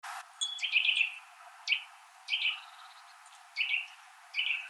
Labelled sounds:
Eurasian Nuthatch (Sitta europaea)
- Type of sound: call
- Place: East of AWO-Wohnheim, Haunstetten Ost - & here Augsburger Stadtwald, Germany
- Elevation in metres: 500
- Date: 2018-01-11 10:00